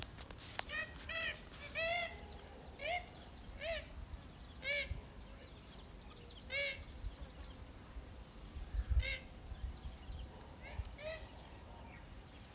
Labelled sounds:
Grey-headed Swamphen (Porphyrio poliocephalus)
- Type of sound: call
- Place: Fengshou road, Dongfang, Hainan, China
- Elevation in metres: 10
- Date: 2023-03-12 14:00